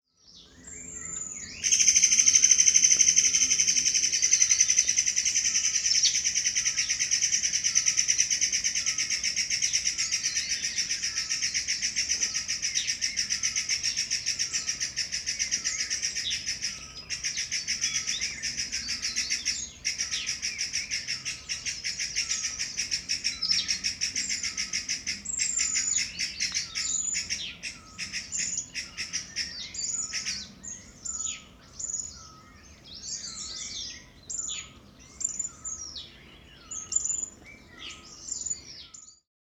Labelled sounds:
Rufous Sibia (Heterophasia capistrata)
- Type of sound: call
- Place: Shivapuri National Park, Kathmandu, Bagmati Province, Nepal
- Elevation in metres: 2400
- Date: 2023-03-14 09:30